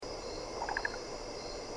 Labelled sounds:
Black-billed Cuckoo (Coccyzus erythropthalmus)
- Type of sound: nocturnal flight call
- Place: Elkins Park, PA, United States
- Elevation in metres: 60
- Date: 2014-08-07 04:30